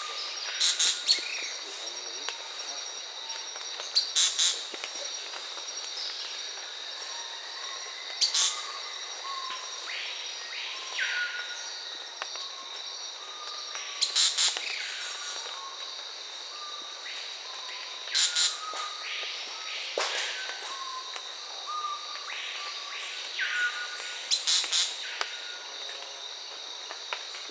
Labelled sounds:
Round-tailed Manakin (Ceratopipra chloromeros)
- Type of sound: song